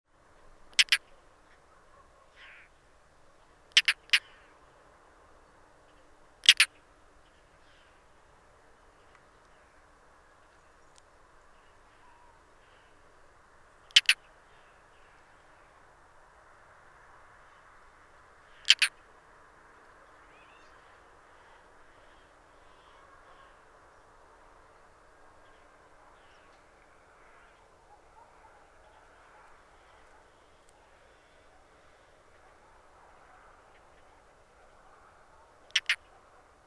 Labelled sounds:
European Roller (Coracias garrulus)
- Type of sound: call
- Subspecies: garrulus
- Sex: female
- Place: Poland
- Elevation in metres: 100
- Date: 2014-07-20 5:00